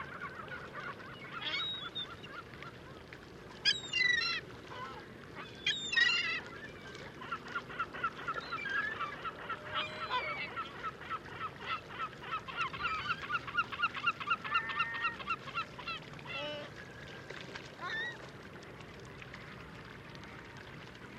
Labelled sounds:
Kelp Gull (Larus dominicanus)
- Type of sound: call